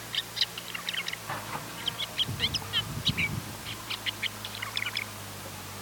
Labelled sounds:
Banded Martin (Neophedina cincta)
- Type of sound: song
- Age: adult
- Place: City of Matlosana (near Klerksdorp), Southern DC, North West, South Africa
- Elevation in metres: 1400
- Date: 2021-04-16 09:30
- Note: Calling while perched on telephone wires